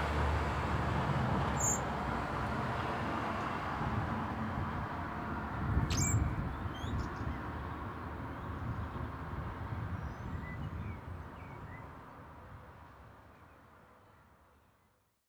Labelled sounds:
Common Blackbird (Turdus merula)